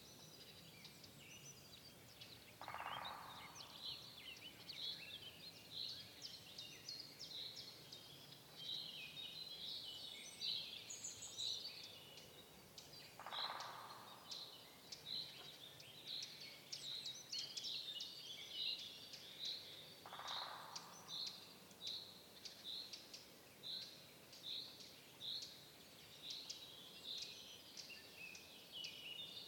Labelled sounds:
Great Spotted Woodpecker (Dendrocopos major)
- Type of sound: drumming